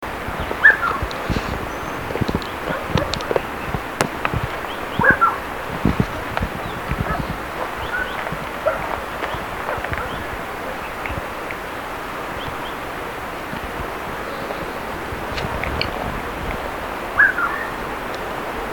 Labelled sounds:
Rusty-cheeked Scimitar Babbler (Erythrogenys erythrogenys)
- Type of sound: duet, song
- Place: Kathmandu, Shivapuri Reserve, Nepal
- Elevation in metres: 1650
- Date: 1999-03-08